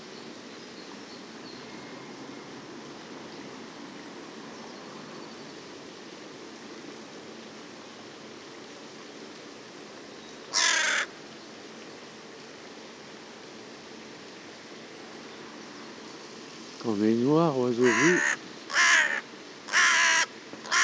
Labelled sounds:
Carrion Crow (Corvus corone)
- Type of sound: call